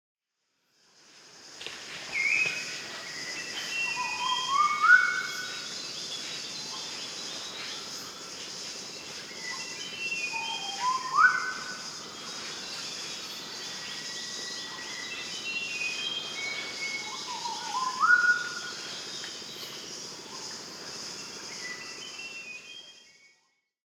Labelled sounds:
Rusty Pitohui (Pseudorectes ferrugineus)
- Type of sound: song
- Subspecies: leucorhynchus
- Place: near Marandan Weser, Batanta, Indonesia
- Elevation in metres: 30
- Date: 2019-08-24 08:00